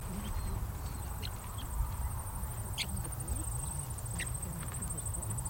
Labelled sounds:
Wrybill (Anarhynchus frontalis)
- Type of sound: call, flight call
- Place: Robert Findlay Wildlife Reserve (near Miranda), New Zealand
- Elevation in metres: 0
- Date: 2020-01-19 12:00